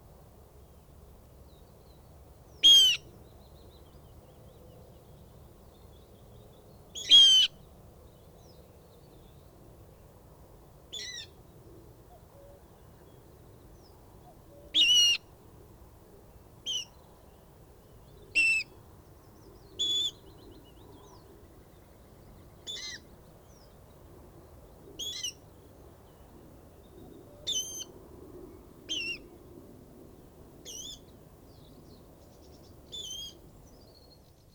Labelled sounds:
Water Rail (Rallus aquaticus)